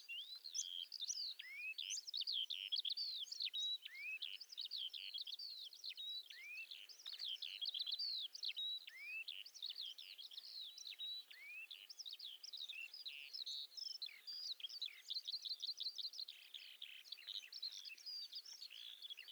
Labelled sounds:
Eurasian Skylark (Alauda arvensis)
- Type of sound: song